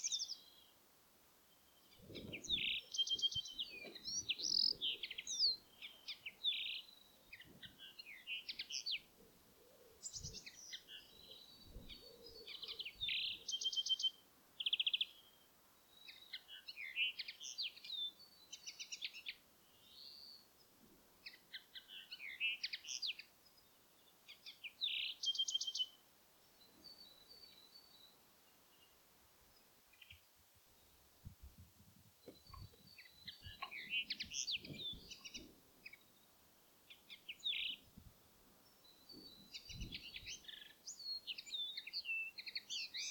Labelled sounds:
Common Linnet (Linaria cannabina)
- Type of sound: song